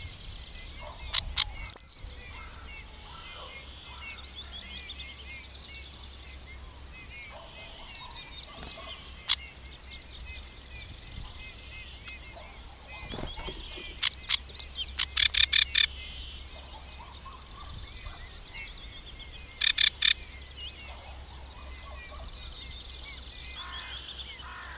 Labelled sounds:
Sedge Warbler (Acrocephalus schoenobaenus)